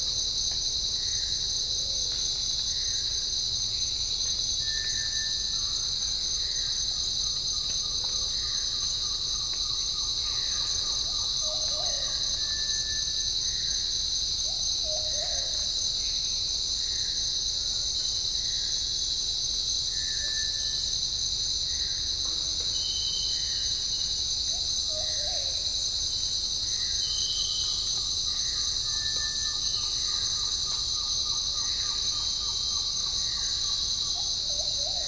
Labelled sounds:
Cinereous Tinamou (Crypturellus cinereus)
- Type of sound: song